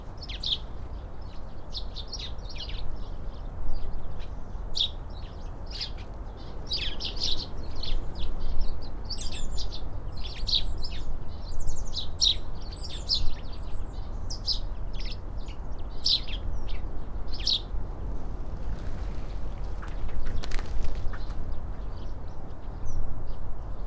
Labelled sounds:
Eurasian Tree Sparrow (Passer montanus)
- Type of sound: call, flight call, wing beats
- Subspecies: montanus
- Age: adult
- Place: Bempton Cliffs, East Riding of Yorkshire, England, United Kingdom
- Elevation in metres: 90
- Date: 2019-12-13 08:45
- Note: Tree sparrow call ... not filtered ... SASS ... background noise ... birds flocking in bushes near reception ... some wind blast ... taken from extended recording